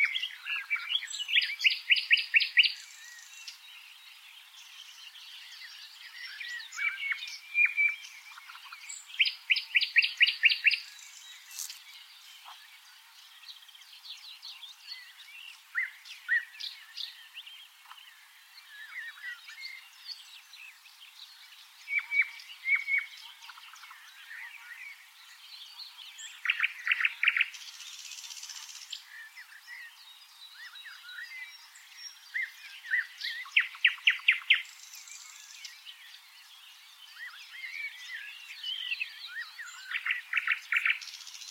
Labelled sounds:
Thrush Nightingale (Luscinia luscinia)
- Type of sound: song